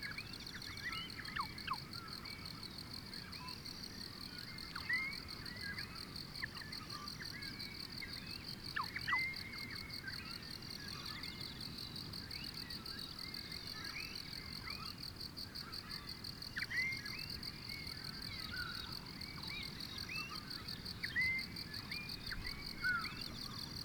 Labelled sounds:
Pied Currawong (Strepera graculina)
- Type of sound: call